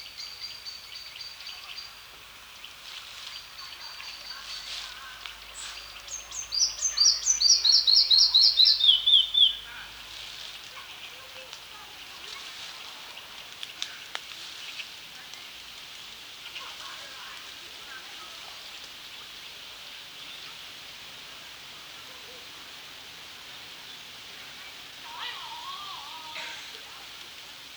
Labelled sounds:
Red-breasted Flycatcher (Ficedula parva)